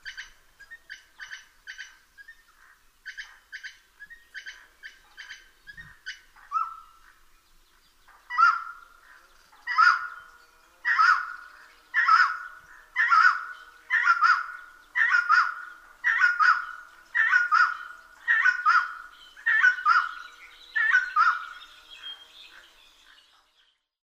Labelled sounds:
Buffy-crowned Wood Partridge (Dendrortyx leucophrys)
- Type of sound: song and call
- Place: Rey Tepepul, Sololá, Guatemala
- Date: 2024-02-12 08:00